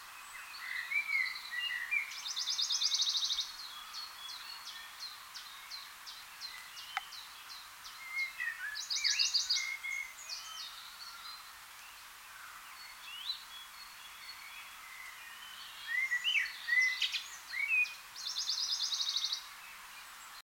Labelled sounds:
Western Bonelli's Warbler (Phylloscopus bonelli)
- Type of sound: song